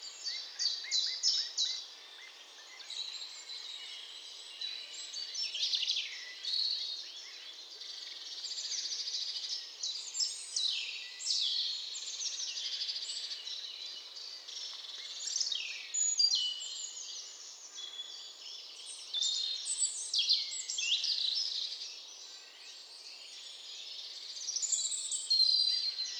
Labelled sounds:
European Green Woodpecker (Picus viridis)
- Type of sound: alarm call, excitement calls
- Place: Ville-d'Avray, Hauts-de-Seine, Île-de-France, France
- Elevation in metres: 120
- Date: 2020-04-04 07:00